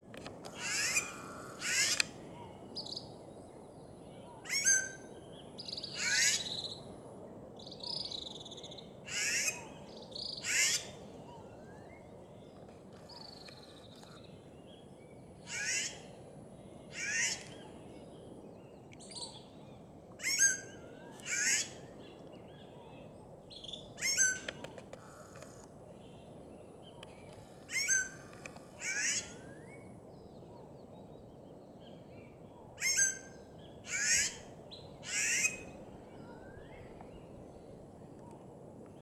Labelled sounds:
Mexican Cacique (Cassiculus melanicterus)
- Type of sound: call
- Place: Los Cóbanos, Acajutla, Sonsonate, El Salvador
- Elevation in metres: 10
- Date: 2015-07-25 17:00
- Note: This is the first vocalization recording of this species out of Mexico and uploaded to XC. Punta Remedios, Sonsonate, El Salvador, is the southern most tip of the Mexican Cacique range. About 21 birds seen that afternoon, flying in pairs or groups to roost